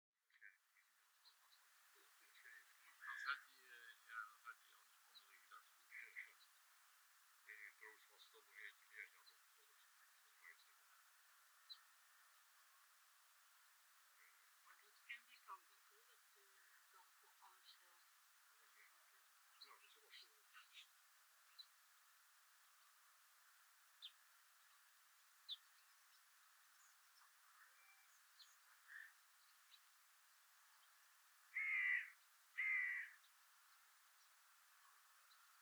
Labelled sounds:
Ortolan Bunting (Emberiza hortulana)
- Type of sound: flight call
- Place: Schaijk, Landerd, Noord-Brabant, Netherlands
- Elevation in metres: 20
- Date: 2021-09-02 07:33